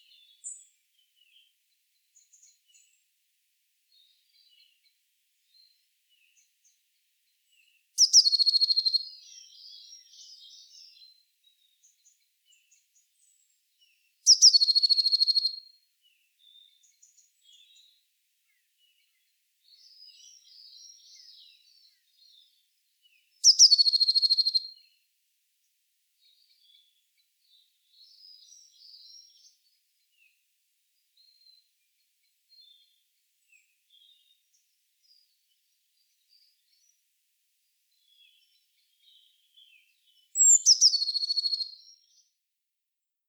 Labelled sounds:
Eurasian Blue Tit (Cyanistes caeruleus)
- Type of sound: song